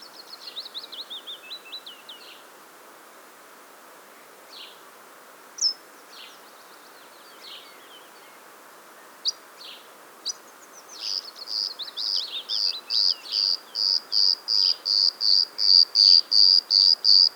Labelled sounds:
Bluethroat (Luscinia svecica)
- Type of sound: song